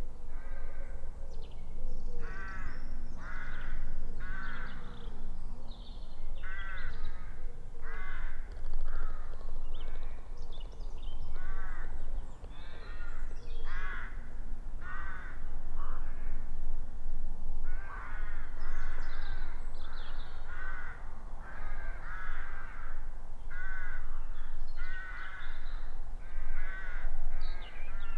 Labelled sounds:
Rook (Corvus frugilegus)
- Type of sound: call